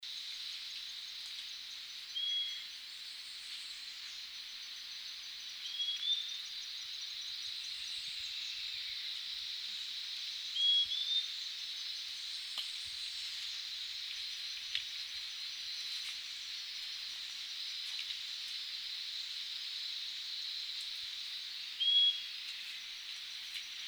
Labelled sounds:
Purple-throated Euphonia (Euphonia chlorotica)
- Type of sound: song
- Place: Estação Ecológica Estadual de Guaxindiba, São Francisco de Itabapoana, Rio de Janeiro, Brazil
- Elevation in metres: 40
- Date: 2016-11-12 07:25